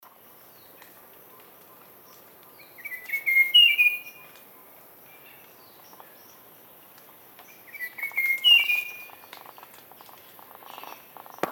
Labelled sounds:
Dapple-throat (Arcanator orostruthus)
- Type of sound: song
- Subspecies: sanjei
- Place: Uruti, Udzungwa Mts., Tanzania
- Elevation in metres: 1700
- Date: 2017-11-18 10:00